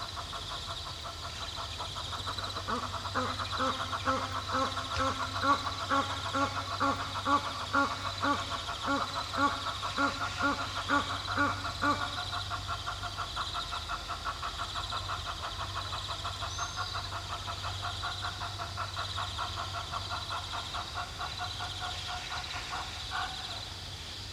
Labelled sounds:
Egyptian Goose (Alopochen aegyptiaca)
- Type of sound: call